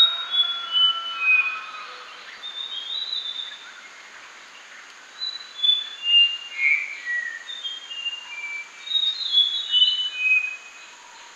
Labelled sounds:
Brown-throated Wattle-eye (Platysteira cyanea)
- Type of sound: song